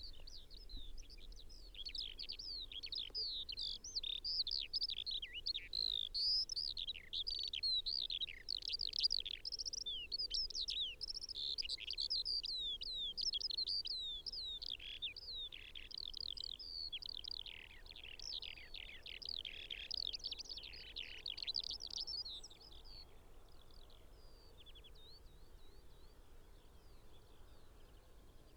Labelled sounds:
Eurasian Skylark (Alauda arvensis)
- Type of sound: song
- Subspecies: arvensis
- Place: Ryedale District (near West Lutton), North Yorkshire, England, United Kingdom
- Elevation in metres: 120
- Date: 2023-06-15 06:56